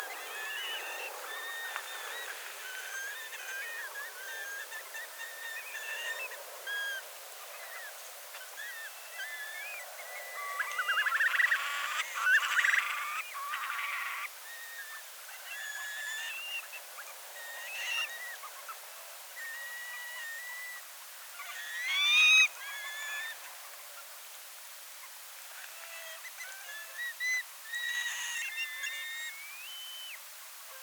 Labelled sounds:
Hudsonian Whimbrel (Numenius hudsonicus)
- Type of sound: call, flight call
- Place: Topolobampo, Ahome, Sinaloa, Mexico
- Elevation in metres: 40
- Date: 2020-03-10 08:00
- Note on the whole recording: microfono parabólico MA1Len 13 en Tascam DR-40x